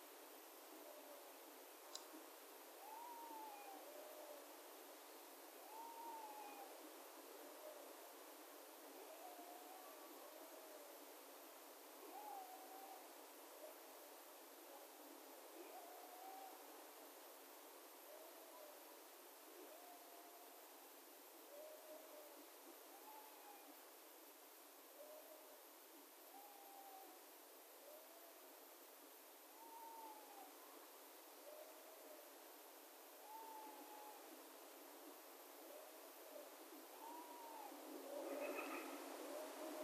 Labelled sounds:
Tawny Owl (Strix aluco)
- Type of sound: subsong